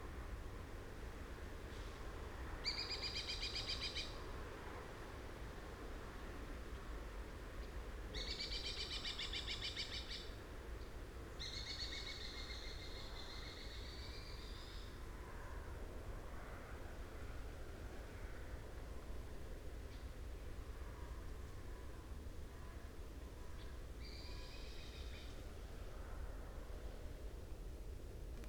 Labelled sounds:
Common Kestrel (Falco tinnunculus)
- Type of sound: alarm call
- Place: Ryedale District (near West Lutton), North Yorkshire, England, United Kingdom
- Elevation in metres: 100
- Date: 2015-09-25 08:08
- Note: Kestrel call ... not filtered ... parabolic